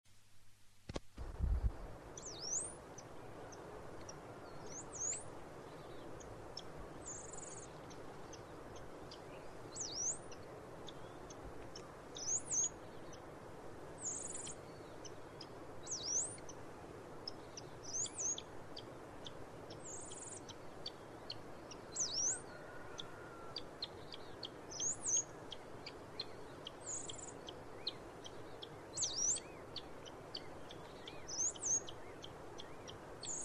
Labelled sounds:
Grey-winged Inca Finch (Incaspiza ortizi)
- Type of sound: song
- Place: rd to Chuquibamba, Maranon Valley, Peru
- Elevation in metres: 1730
- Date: 2006-06-21 08:00
- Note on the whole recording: First record E bank of Maranon River - c.3km from the river